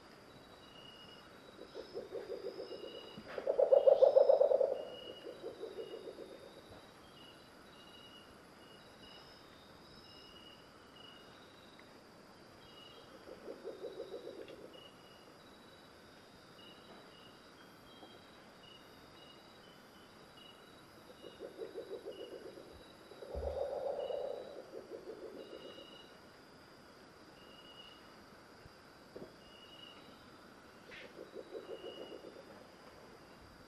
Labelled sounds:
Band-bellied Owl (Pulsatrix melanota)
- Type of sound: call
- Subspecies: melanota
- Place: Orellana, Ecuador
- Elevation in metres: 950
- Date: 2014-11-30 19:30
- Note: Two birds male and female? mooving and calling in the forest